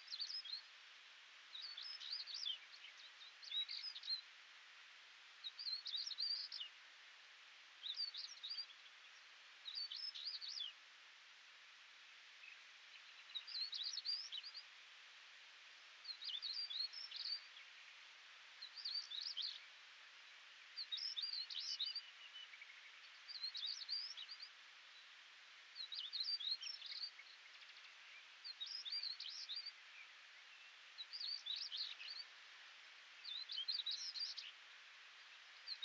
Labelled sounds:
European Stonechat (Saxicola rubicola)
- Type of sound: song